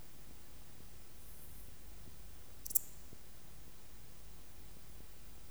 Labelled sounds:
Perez's Saddle Bush-cricke (Parasteropleurus perezii)
- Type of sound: calling song
- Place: Valencia, Playa de la Dehesas s.Valencia, Spain
- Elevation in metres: 10
- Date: 1980-09-27